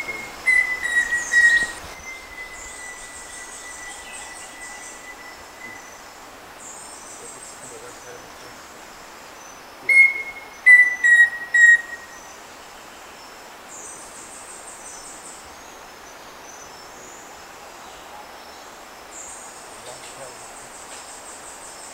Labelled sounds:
Black-faced Antthrush (Formicarius analis)
- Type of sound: song